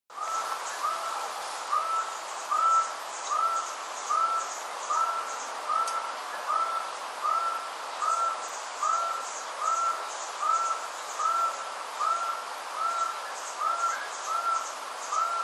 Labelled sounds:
Laughing Falcon (Herpetotheres cachinnans)
- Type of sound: song
- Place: Estufa 2, Ubatuba, São Paulo, Brazil
- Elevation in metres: 10
- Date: 2016-07-19 06:27
- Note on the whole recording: Ave que sempre vocalizava durante as alvoradas , na mata vizinha à minha antiga casa , no bairro Estufa 2. Área de mata pantanosa de restinga , secundária , porém muito bem regenerada . Apesar disso , é extremamente ameaçada pelo avanço imobiliário . Vocalizava à distância , o que me forçou à amplificar a gravação , deixando-a com qualidade inferior . Na ocasião , era um dia levemente nublado , com pequenas aberturas de céu limpo , que deixava a mata com agradável efeito visual causado pelos primeiros raios de sol